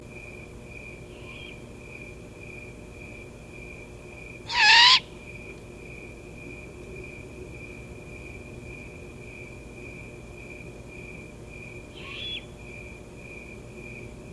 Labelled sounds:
Great Horned Owl (Bubo virginianus)
- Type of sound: begging call
- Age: juvenile
- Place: East Loma Alta Drive, Altadena, Los Angeles County, California, United States
- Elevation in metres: 460
- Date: 2017-07-12 21:56
- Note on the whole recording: Begging calls by two juveniles. Recorded in a residential neighborhood on the edge of town within ~300 m of chaparral. Equipment: Sony PCM-M10 recorder and a Sennheiser ME62 microphone equipped with a 22 inch Telinga parabolic dish. Edits to the file: trimmed and normalized to -3 dB